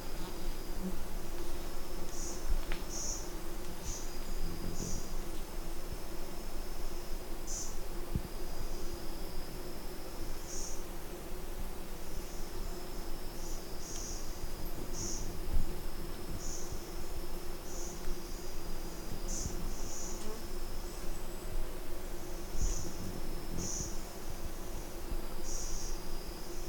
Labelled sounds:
Rufous-vented Whitetip (Urosticte ruficrissa)
- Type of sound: humming (wing beats)